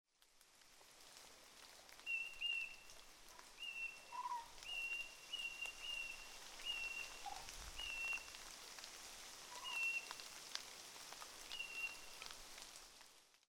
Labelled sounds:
Grey Plover (Pluvialis squatarola)
- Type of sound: call
- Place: Akcja Siemianowka Bird Ringing Station (near Siemianowka), Podlaskie Voivodeship, Poland
- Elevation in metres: 150
- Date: 2020-09-30 20:00